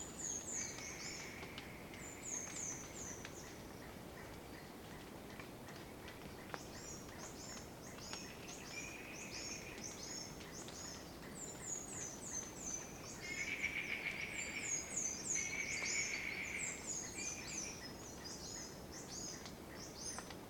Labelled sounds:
Hooded Mountain Tanager (Buthraupis montana)